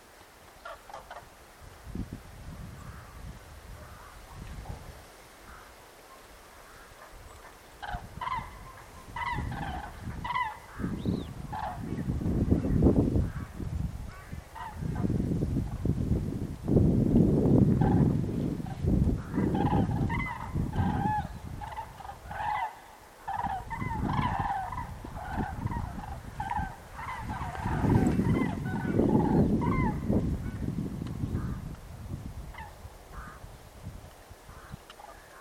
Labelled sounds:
Common Crane (Grus grus)
- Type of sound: call